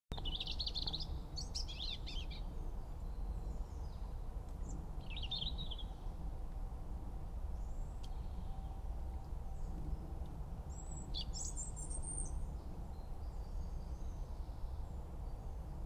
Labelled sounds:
European Robin (Erithacus rubecula)
- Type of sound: song
- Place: Dahme-Spreewald (near Heidesee), Brandenburg, Germany
- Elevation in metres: 30
- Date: 2014-11-07 08:30